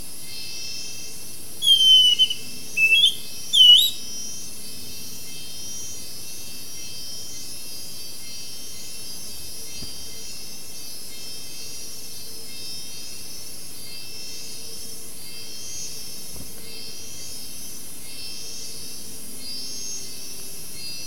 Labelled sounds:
Brown-winged Schiffornis (Schiffornis turdina)
- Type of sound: song
- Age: adult
- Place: Sinop, Mato Grosso, Estrada Clotilde, Brazil
- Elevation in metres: 380
- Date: 2022-09-20 17:50
- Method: in the hand